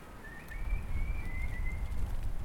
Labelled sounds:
Eurasian Curlew (Numenius arquata)
- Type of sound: call
- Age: adult
- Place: Isle of Rum, Scotland, United Kingdom
- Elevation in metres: 10
- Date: 2021-01-31 11:36